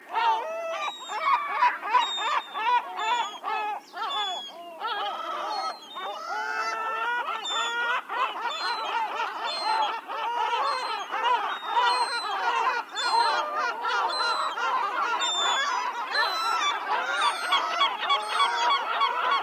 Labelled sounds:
Yellow-legged Gull (Larus michahellis)
- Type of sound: begging call, call, flight call
- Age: juvenile
- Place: Chablais de Cudrefin, VD, Switzerland
- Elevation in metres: 420
- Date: 2017-07-16 10:00
- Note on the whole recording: various calls of birds of different ages